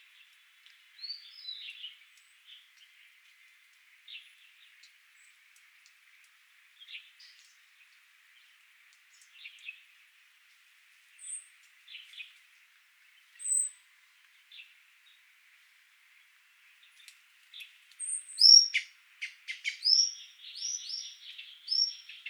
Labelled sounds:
Black-breasted Thrush (Turdus dissimilis)